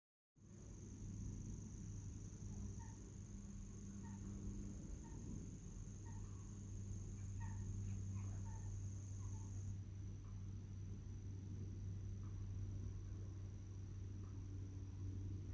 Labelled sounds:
Common Grasshopper Warbler (Locustella naevia)
- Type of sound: song
- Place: Sjöbo Municipality, Skåne län, Sweden
- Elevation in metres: 100
- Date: 2019-05-26 22:30